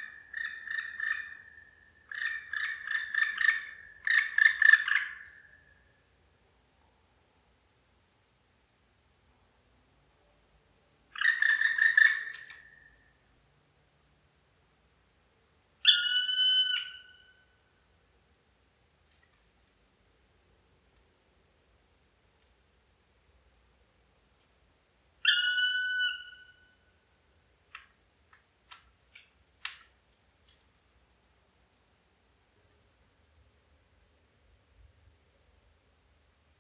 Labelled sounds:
Black Woodpecker (Dryocopus martius)